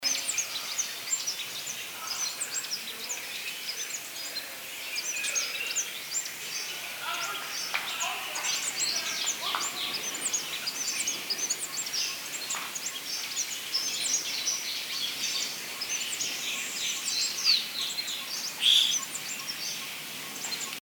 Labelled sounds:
Southern Hyliota (Hyliota australis)
- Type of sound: call, song
- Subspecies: slatini
- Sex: male
- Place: Rondo Retreat garden and nearby trail system, Kakamega Forest, Kakamega County, Kenya
- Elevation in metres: 1600
- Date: 2018-11-22 14:27
- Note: high in tree, on exposed branches. Same bird as XC451956